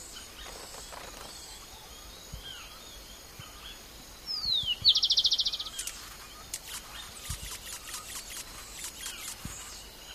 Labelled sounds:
Blue-tailed Emerald (Chlorostilbon mellisugus)